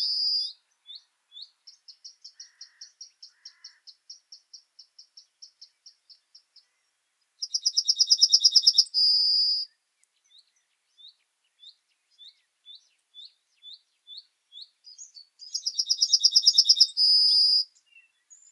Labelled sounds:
Yellowhammer (Emberiza citrinella)
- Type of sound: song